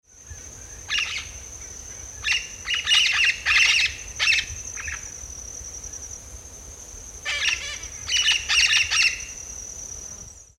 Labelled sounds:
Scaly-headed Parrot (Pionus maximiliani)
- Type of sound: call
- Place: Jujuy: 1 km N PN Calilegua: Bananal, Argentina
- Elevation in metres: 600
- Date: 2000-02-20 18:15
- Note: Tape ref. (A 299-305)